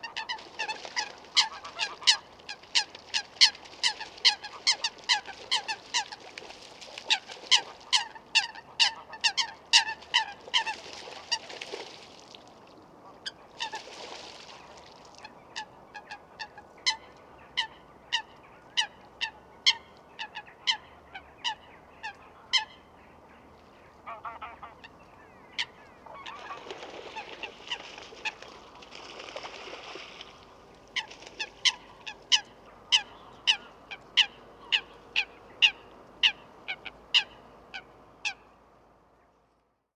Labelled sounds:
Eurasian Coot (Fulica atra)
- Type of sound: call